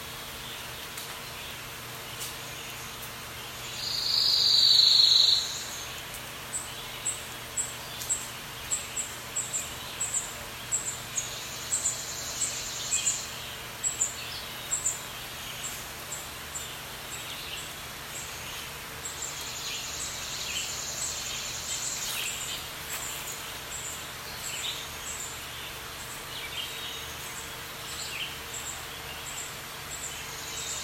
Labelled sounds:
Pine Warbler (Setophaga pinus)
- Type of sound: song
- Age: adult
- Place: Curtis S. Read Scout Reservation, Brant Lake, New York, United States
- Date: 2019-08-04 06:00